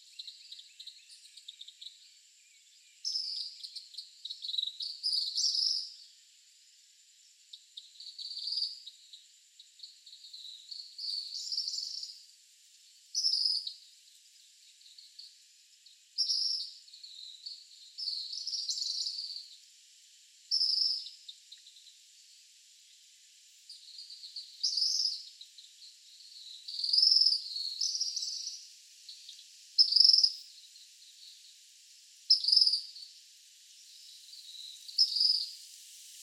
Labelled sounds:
Tropical Kingbird (Tyrannus melancholicus)
- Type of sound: vesper calling